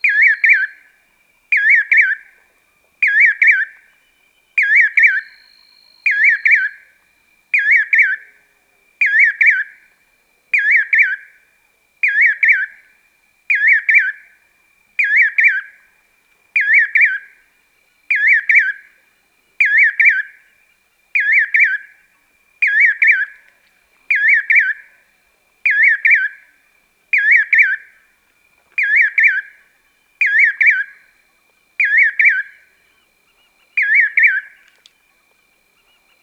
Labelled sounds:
Donaldson Smith's Nightjar (Caprimulgus donaldsoni)
- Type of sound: song